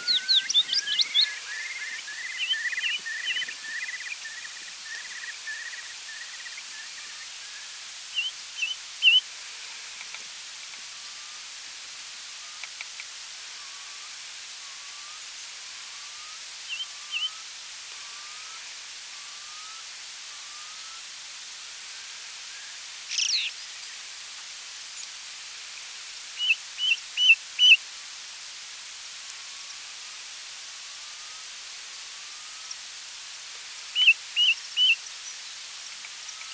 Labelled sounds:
Ring Ouzel (Turdus torquatus)
- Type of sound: song